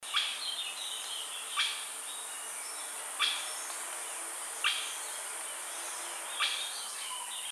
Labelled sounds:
African Goshawk (Accipiter tachiro)
- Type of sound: flight call
- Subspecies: sparsimfasciatus
- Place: Taita Hills, Ngangao Forest, Kenya
- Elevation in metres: 1800
- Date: 2018-12-02 07:17